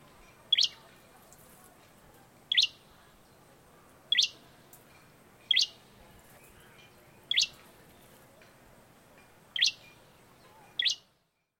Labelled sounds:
Singing Cisticola (Cisticola cantans)
- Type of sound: song
- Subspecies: swanzii
- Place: Mont Korhogo, Korhogo, Savanes, Ivory Coast
- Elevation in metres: 440
- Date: 2017-05-05 09:00